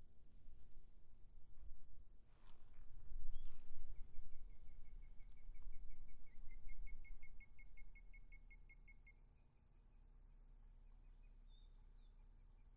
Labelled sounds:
Olive-crowned Crescentchest (Melanopareia maximiliani)
- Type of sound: song